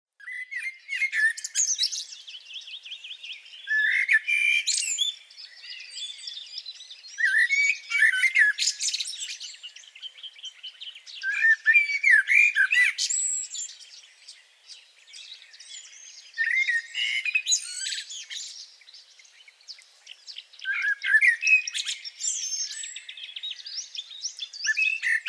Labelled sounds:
Common Blackbird (Turdus merula)
- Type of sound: song
- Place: Lümanda vald, Saaremaa, Estonia
- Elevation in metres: 0
- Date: 2017-06-11 03:35